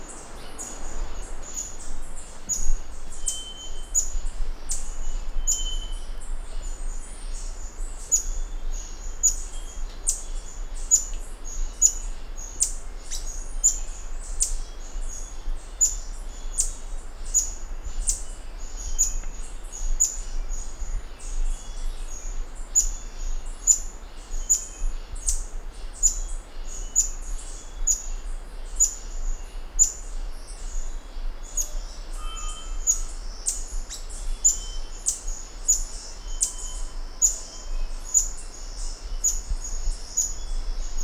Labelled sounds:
Violet Sabrewing (Campylopterus hemileucurus)
- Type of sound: song
- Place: Santa Elena Reserve, Guanacaste, Costa Rica
- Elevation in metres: 1700
- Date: 2013-05-28 14:19